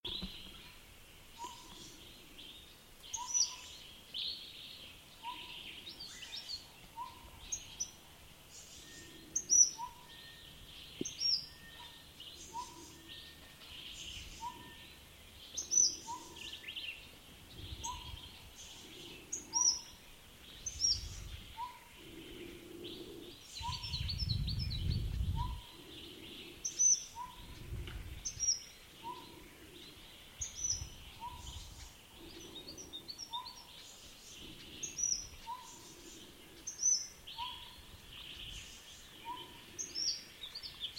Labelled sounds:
Yellow-throated Woodland Warbler (Phylloscopus ruficapilla)
- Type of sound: song
- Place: Kirkwood, Western District, Eastern Cape, South Africa
- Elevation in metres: 220
- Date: 2016-05-14 08:00
- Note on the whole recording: Bird seen singing while foraging in a forest